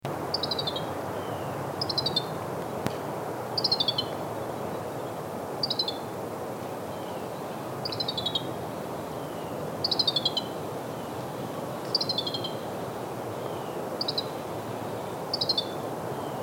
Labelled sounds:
Black-headed Greenfinch (Chloris ambigua)
- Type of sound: song
- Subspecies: ambigua
- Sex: male
- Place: Hills west of Shuhe, near Lijiang, Yunnan, China
- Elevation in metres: 2600
- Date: 2012-06-08 11:30